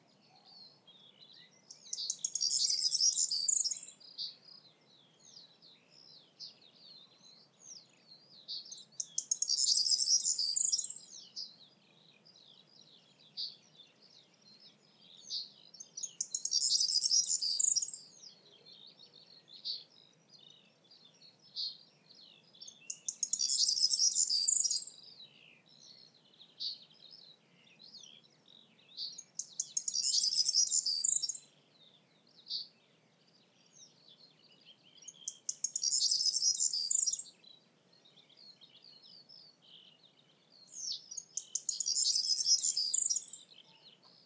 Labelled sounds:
Corn Bunting (Emberiza calandra)
- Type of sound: song
- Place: Oder-Spree (near Storkow), Brandenburg, Germany
- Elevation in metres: 40
- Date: 2022-04-13 07:06